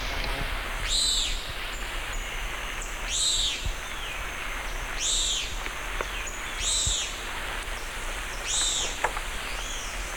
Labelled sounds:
Zimmer's Flatbill (Tolmomyias assimilis)
- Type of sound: Song
- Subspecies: examinatus
- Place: Rio Grande, Sierra de Imataca, Bolivar, Venezuela
- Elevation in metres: 320
- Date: 1994-07-16